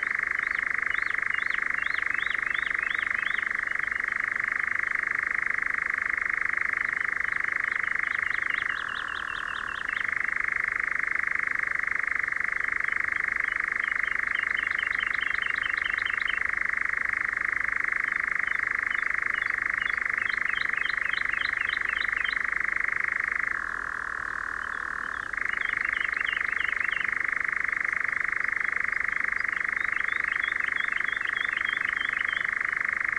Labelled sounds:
European Nightjar (Caprimulgus europaeus)
- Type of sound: song